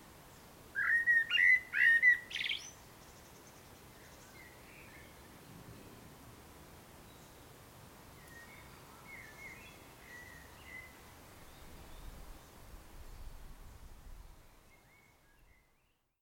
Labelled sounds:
Common Blackbird (Turdus merula)
- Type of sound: song